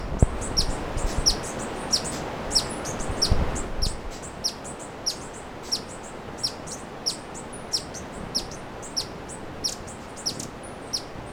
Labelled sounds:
Green-crowned Brilliant (Heliodoxa jacula)
- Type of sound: song
- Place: Panama
- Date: 2009-08-16